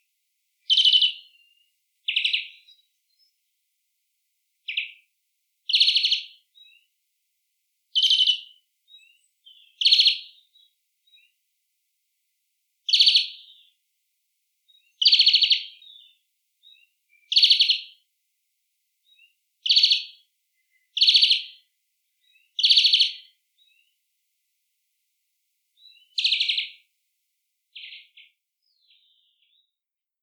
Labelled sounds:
European Greenfinch (Chloris chloris)
- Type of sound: song